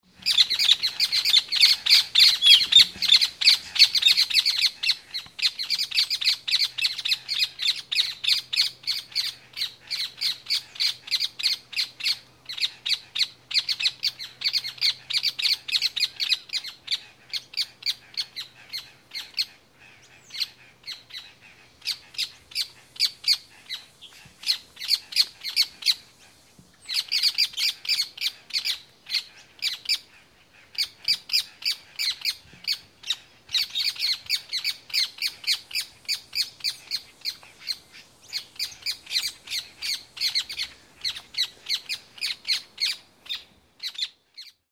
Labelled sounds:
Rufous Hornero (Furnarius rufus)
- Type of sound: alarm call
- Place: Eldorado, Mato Grosso do Sul state, Brazil
- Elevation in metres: 340
- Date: 2008-12-13 13:45